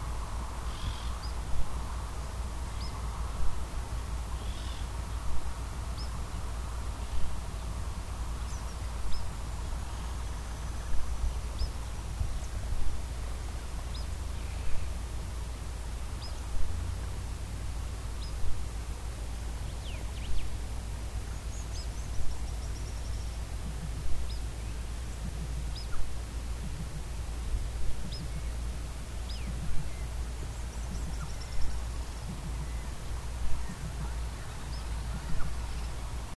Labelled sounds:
White-winged Black Tyrant (Knipolegus aterrimus)
- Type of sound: song